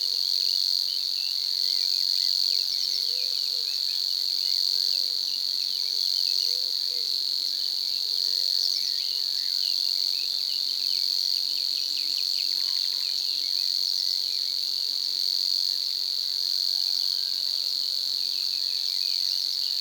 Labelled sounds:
Savi's Warbler (Locustella luscinioides)